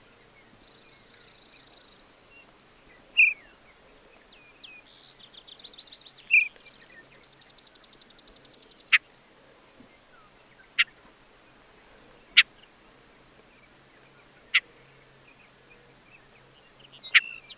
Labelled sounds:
Sage Thrasher (Oreoscoptes montanus)